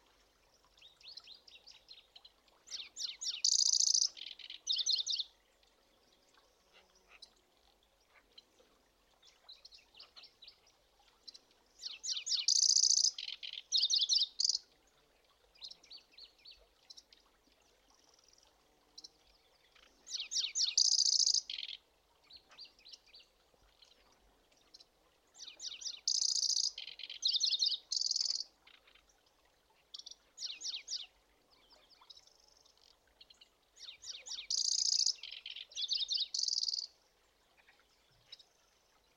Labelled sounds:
Pallas's Grasshopper Warbler (Helopsaltes certhiola)
- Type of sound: subsong